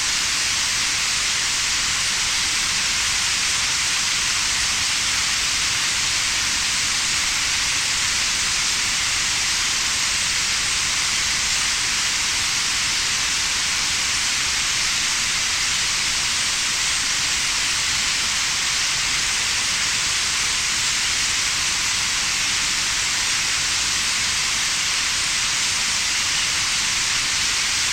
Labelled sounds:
Common Starling (Sturnus vulgaris)